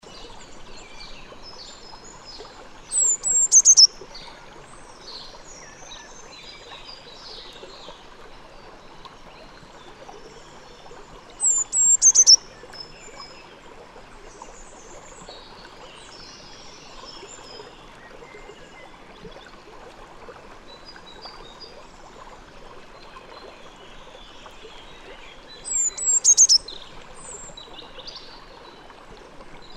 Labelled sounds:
Eurasian Blue Tit (Cyanistes caeruleus)
- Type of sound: song
- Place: El Baix Llobregat (near Abrera), Barcelona, Catalunya, Spain
- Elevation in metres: 90
- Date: 2019-05-26 08:45